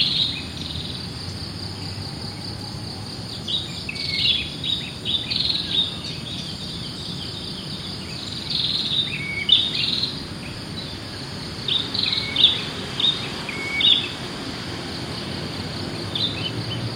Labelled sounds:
Olive-backed Tailorbird (Orthotomus sepium)
- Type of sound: call